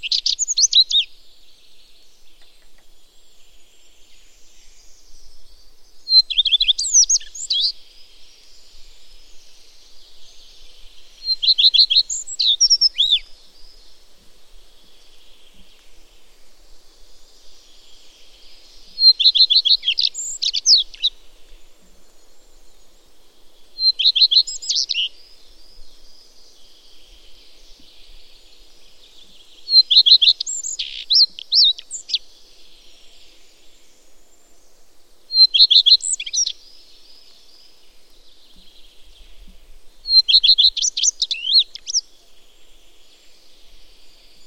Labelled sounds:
Common Redstart (Phoenicurus phoenicurus)
- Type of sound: song